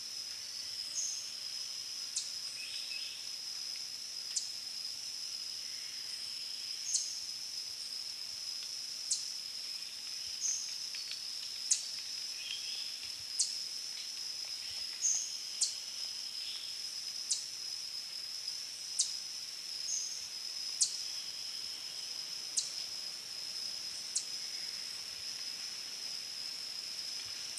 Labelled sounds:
Green Honeycreeper (Chlorophanes spiza)
- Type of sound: call